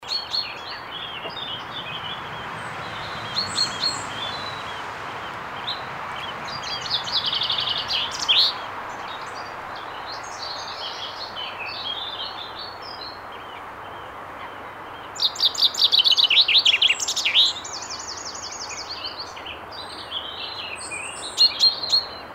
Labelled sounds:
Common Chaffinch (Fringilla coelebs)
- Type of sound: call, song
- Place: Linlithgow Loch, West Lothian, Scotland, United Kingdom
- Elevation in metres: 50
- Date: 2013-05-10 06:30
- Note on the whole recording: In mixed woodland and underbrush next to the loch